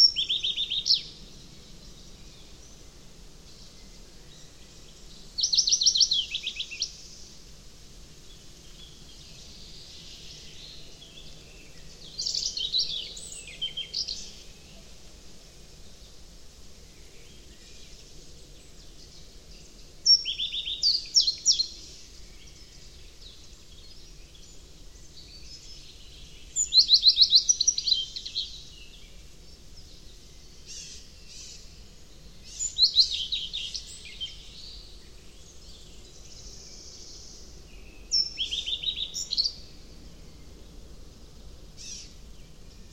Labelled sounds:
Common Redstart (Phoenicurus phoenicurus)